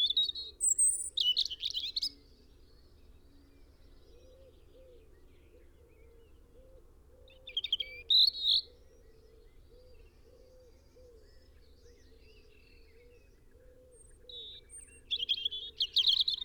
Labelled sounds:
European Robin (Erithacus rubecula)
- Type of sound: song